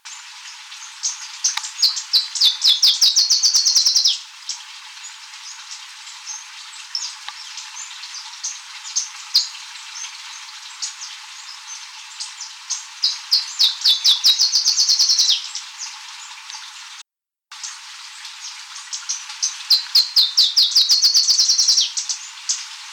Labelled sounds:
Black-crested Warbler (Myiothlypis nigrocristata)
- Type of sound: song
- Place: Cajanuma, Parque Nacional Podocarpus, Loja., Ecuador
- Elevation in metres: 2800
- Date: 1998-04-06 00:00